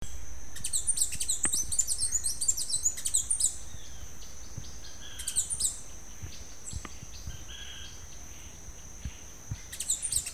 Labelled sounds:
Pearly-breasted Conebill (Conirostrum margaritae)
- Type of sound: song
- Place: explornapo lodge, Loreto, Peru
- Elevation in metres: 110
- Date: 2013-07-31 16:25
- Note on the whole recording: Vocalizations came from a pair of birds on a Cecropia-dominated medium-aged river island. Previously both members of the pair were vocalizing and appeared to duet. In this track I am not certain whether the vocalizations are produced by one or both members of the pair, and I am not certain whether this cut contains any duetted phrases. Mostly clear skies with full sun